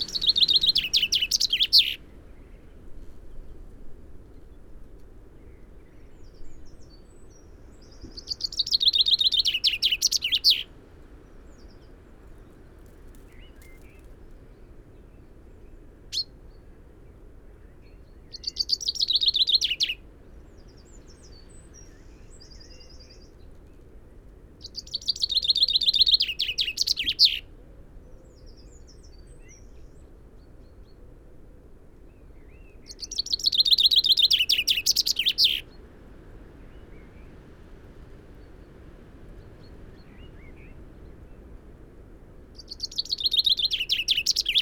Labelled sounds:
Common Chaffinch (Fringilla coelebs)
- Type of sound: song